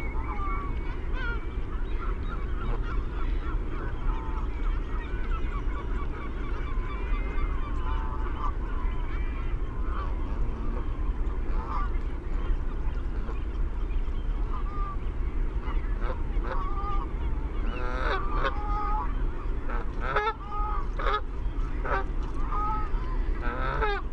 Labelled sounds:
Canada Goose (Branta canadensis)
- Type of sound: call